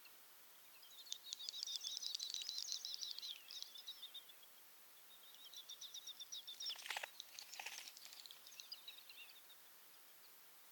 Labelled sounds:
Great Snipe (Gallinago media)
- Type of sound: song